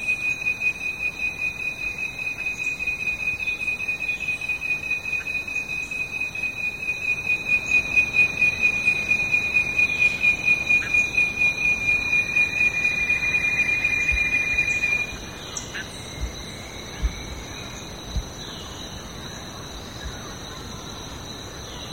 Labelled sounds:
Southern Nightingale-Wren (Microcerculus marginatus)
- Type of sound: Two songs